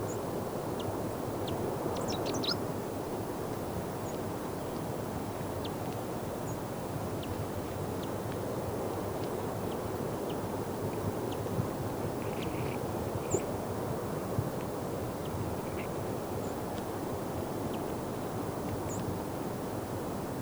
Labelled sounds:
Giant Conebill (Conirostrum binghami)